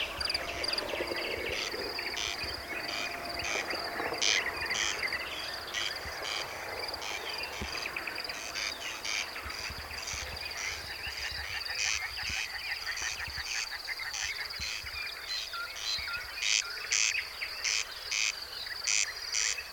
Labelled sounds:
Thrush Nightingale (Luscinia luscinia)
- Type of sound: song